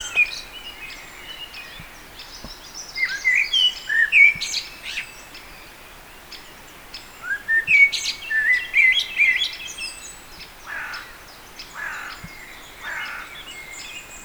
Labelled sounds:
Common Blackbird (Turdus merula)
- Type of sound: song
- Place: Great Britain, Pembrokeshire, Wales, United Kingdom
- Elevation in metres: 130
- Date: 2021-05-31 06:30